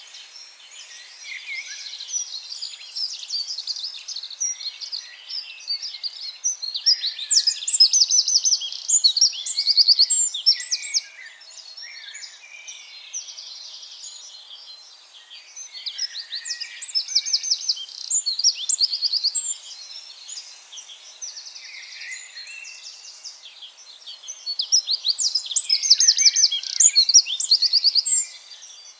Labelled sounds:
Eurasian Wren (Troglodytes troglodytes)
- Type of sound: song
- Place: Geel, Antwerpen, Vlaanderen, Belgium
- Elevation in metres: 20
- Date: 2018-04-07 06:45
- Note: Date and Time might not be exactly